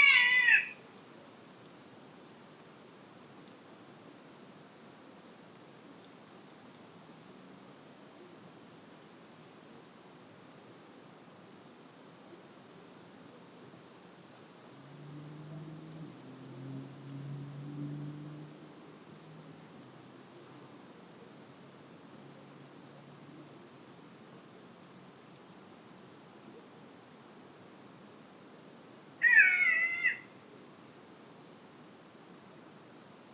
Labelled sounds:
Common Buzzard (Buteo buteo)
- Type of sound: begging call